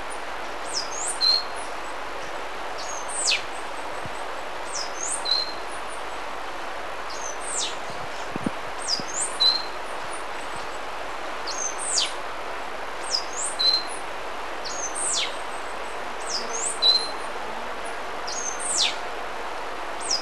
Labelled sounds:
Grey-browed Brushfinch (Arremon assimilis)
- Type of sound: song